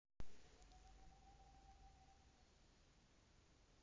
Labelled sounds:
Boreal Owl (Aegolius funereus)
- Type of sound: song
- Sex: male
- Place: Traneröds mosse, Skåne län, Sweden
- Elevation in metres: 170
- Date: 2020-03-07 18:00